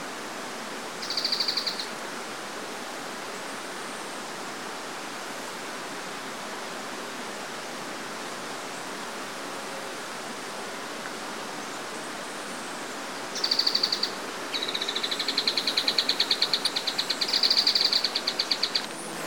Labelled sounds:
Silvery-fronted Tapaculo (Scytalopus argentifrons)
- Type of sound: call
- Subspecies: argentifrons
- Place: Copey, Dota, San Jose - Paraiso Quetzal Lodge, Cerro de Muerte Highlands, Costa Rica
- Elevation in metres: 2300
- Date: 2019-07-23 06:30